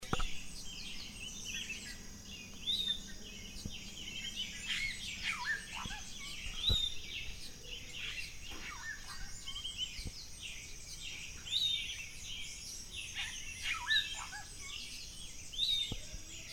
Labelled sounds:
Yellow-rumped Cacique (Cacicus cela)
- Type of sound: call, song
- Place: La Candelaria, vereda El Guira (Tauramena, Casanare), Colombia
- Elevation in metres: 190
- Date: 2015-05-05 05:26